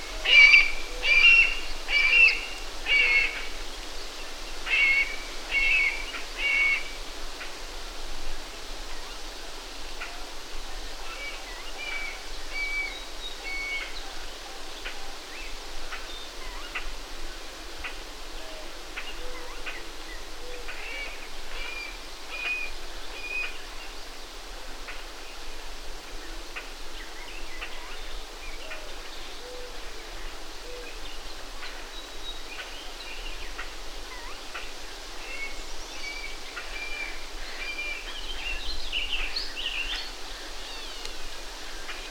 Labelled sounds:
Red-tailed Hawk (Buteo jamaicensis)
- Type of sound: call